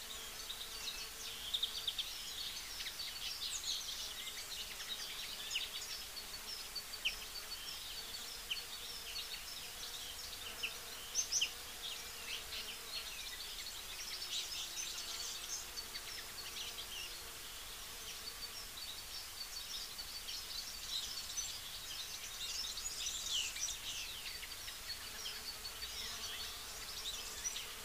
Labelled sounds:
Common Linnet (Linaria cannabina)